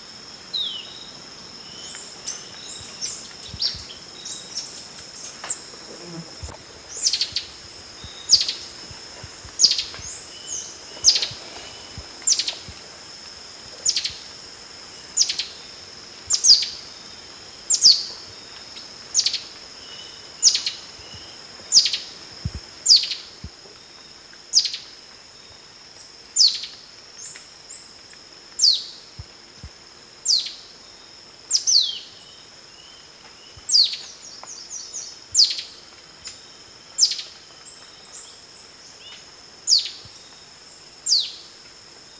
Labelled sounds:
Fulvous Shrike-Tanager (Lanio fulvus)